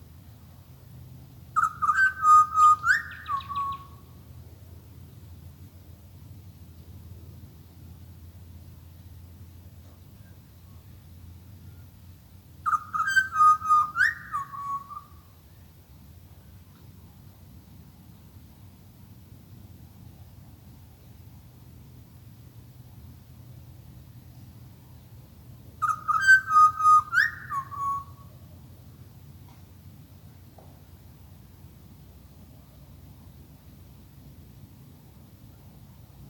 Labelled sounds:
Pied Butcherbird (Cracticus nigrogularis)
- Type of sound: dawn song